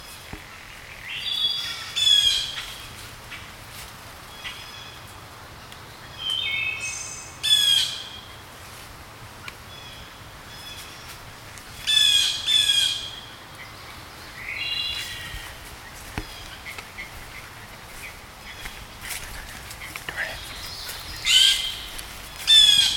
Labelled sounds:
Blue Jay (Cyanocitta cristata)
- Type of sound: call
- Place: Bernards, Somerset County, New Jersey, United States
- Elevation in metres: 70
- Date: 2019-06-15 08:00
- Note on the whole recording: Pumphandle Call